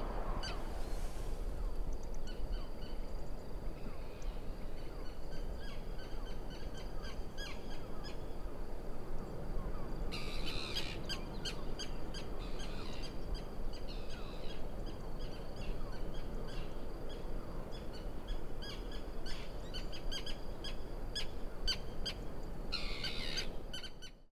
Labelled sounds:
Common Tern (Sterna hirundo)